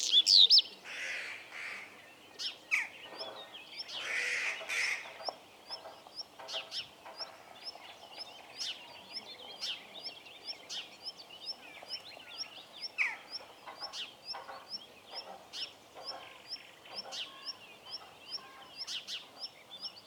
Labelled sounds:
Black Redstart (Phoenicurus ochruros)
- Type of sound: song